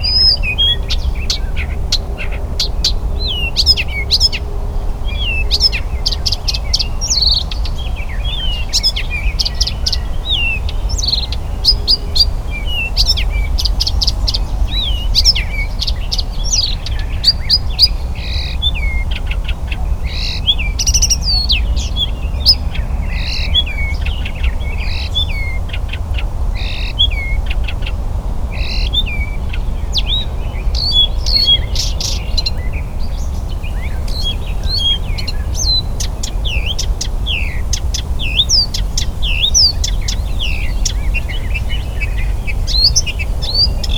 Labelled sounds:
Blyth's Reed Warbler (Acrocephalus dumetorum)
- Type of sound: song